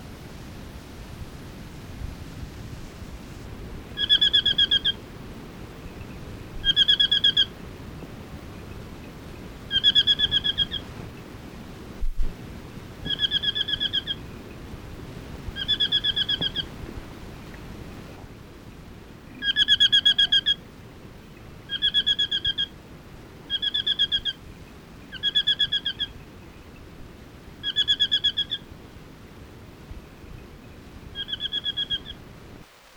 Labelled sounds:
Paramo Tapaculo (Scytalopus opacus)
- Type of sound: call